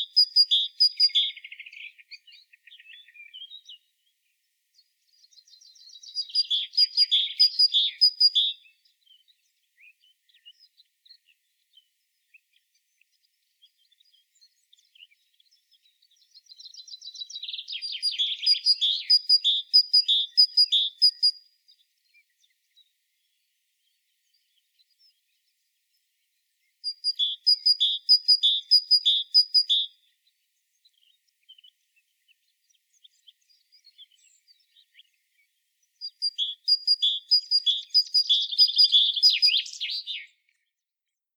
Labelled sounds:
Great Tit (Parus major)
- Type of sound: song